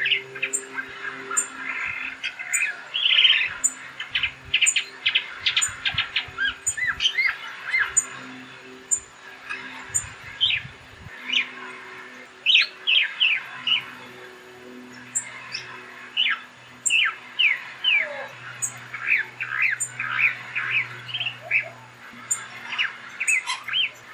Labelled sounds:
Chalk-browed Mockingbird (Mimus saturninus)
- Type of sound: song